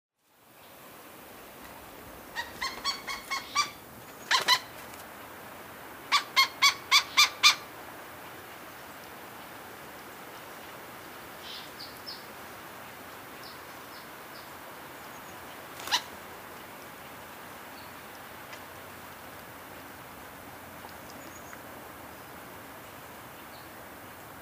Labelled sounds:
Gila Woodpecker (Melanerpes uropygialis)
- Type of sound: call
- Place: Patagonia Lake SP, Santa Cruz County, Arizona, United States
- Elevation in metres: 1200
- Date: 2016-12-27 08:03